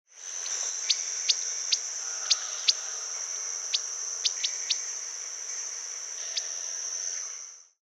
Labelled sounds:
Painted Bunting (Passerina ciris)
- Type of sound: call
- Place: Santa Elena Canyon, Big Bend NP, Brewster Co, TX, United States
- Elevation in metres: 650
- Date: 2011-06-20 08:20